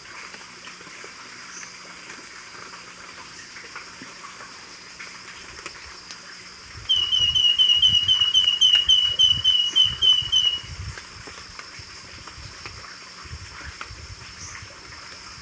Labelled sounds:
Wing-banded Wren (Microcerculus bambla)
- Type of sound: song